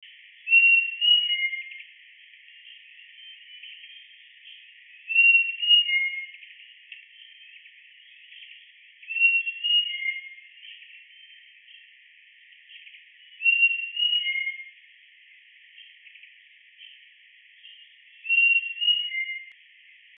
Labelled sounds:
Slaty-backed Nightingale-Thrush (Catharus fuscater)
- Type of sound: song
- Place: Cerro Chucanti, Darien Province, Panama
- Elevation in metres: 1000
- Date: 2005-06-16